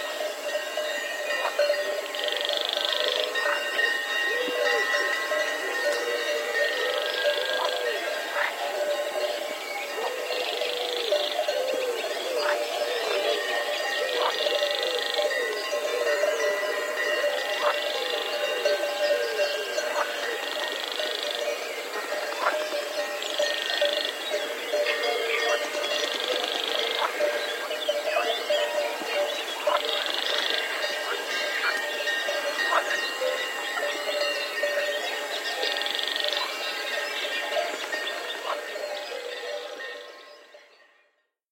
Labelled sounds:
Baillon's Crake (Zapornia pusilla)
- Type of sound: song